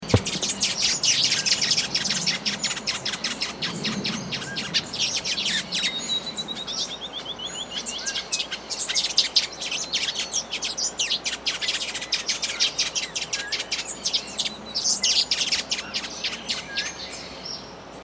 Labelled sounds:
Scarlet-rumped Tanager (Ramphocelus passerinii)
- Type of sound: song
- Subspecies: passerinii
- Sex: male
- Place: Arenal Observatory Lodge, Fortuna, Costa Rica
- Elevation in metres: 750
- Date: 2019-07-16 08:00